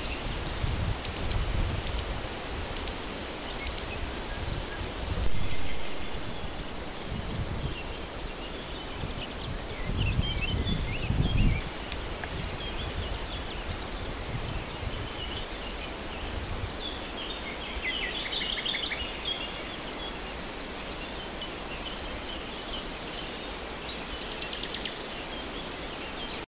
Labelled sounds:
Grey Wagtail (Motacilla cinerea)